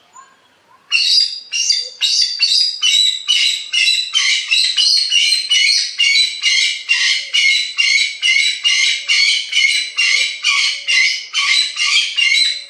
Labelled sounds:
Chestnut-eared Aracari (Pteroglossus castanotis)
- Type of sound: call, song
- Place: Reserva do Setor Sítio de Recreio Caraíbas-Goiânia, Goiás, Brazil
- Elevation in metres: 750
- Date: 2022-01-28 18:31